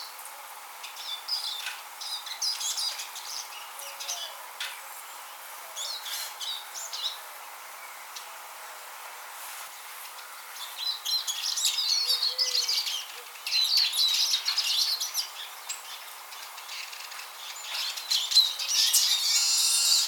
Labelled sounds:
Eurasian Siskin (Spinus spinus)